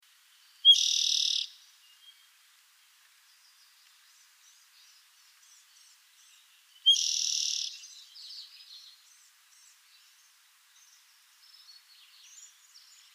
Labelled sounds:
Spotted Towhee (Pipilo maculatus)
- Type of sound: song
- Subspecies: umbraticola
- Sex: male
- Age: adult
- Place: Mike's Sky Rancho, Sierra San Pedro Martir, Baja California, Mexico
- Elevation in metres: 1200
- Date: 2021-05-17 19:06
- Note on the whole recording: not seen; in montane chaparral; vesper singing